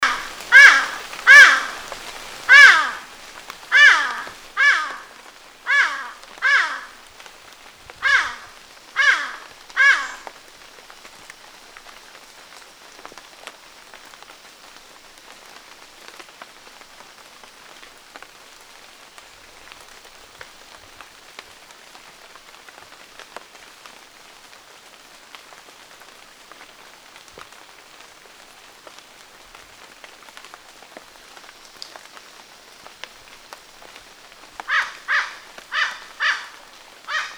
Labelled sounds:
White-billed Crow (Corvus woodfordi)
- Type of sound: call
- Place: Chupukama Ridge Guadalcanal 1360m, Solomon Islands
- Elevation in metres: 1360
- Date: 2015-09-12 12:54
- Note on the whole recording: Probably same bird as XC283797. [Thanks to AMNH for allowing me to join their CEPF-funded expedition]